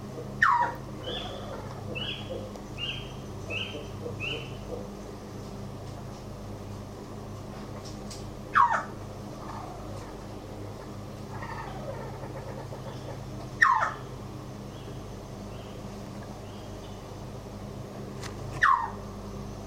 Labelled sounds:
Hornbill Friarbird (Philemon yorki)
- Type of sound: call
- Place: Cassowary House, Kuranda, Queensland, Australia
- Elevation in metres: 360
- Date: 2016-05-12 15:30